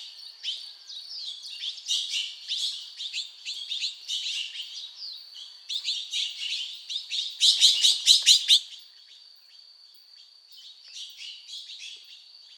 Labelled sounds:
Mexican Jay (Aphelocoma wollweberi)
- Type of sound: call